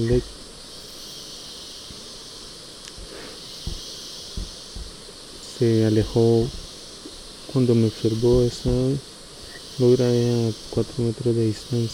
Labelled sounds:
Long-billed Hermit (Phaethornis longirostris)
- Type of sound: song